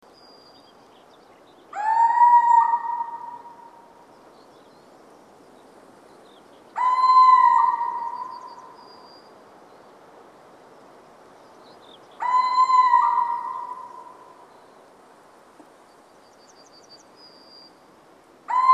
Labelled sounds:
Little Owl (Athene noctua)
- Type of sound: call, song
- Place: Drzonowo, Zachodniopomorskie, Poland
- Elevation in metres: 10
- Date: 2013-06-27 09:00